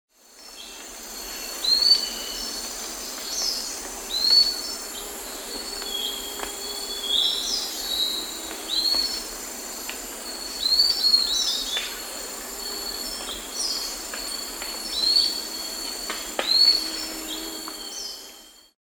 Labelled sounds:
Brown-capped Tyrannulet (Ornithion brunneicapillus)
- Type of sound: call, song
- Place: Esmeraldas: Playa de Oro, village and vicinity, Río Santiago, Ecuador
- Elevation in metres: 130
- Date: 1997-08-12